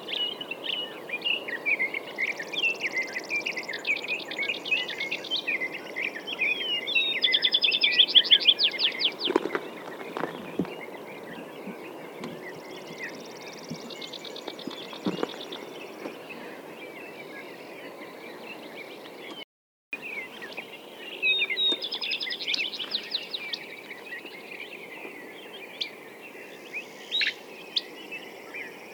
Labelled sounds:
Vesper Sparrow (Pooecetes gramineus)
- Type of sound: song